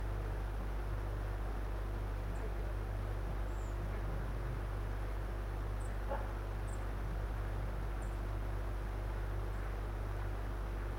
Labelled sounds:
Song Thrush (Turdus philomelos)
- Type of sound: nocturnal flight call
- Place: Gausdal, Innlandet, Norway
- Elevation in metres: 1100
- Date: 2020-08-02 3:54
- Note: i hear a redwing first, then 4 sounds of song thrush